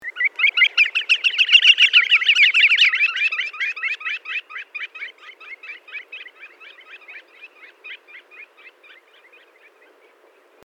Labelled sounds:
Rufous-bellied Seedsnipe (Attagis gayi)
- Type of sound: call
- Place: Patapampa, Arequipa, Peru
- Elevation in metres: 4750
- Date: 2009-11-13 10:00
- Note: calls from a flushing pair of birds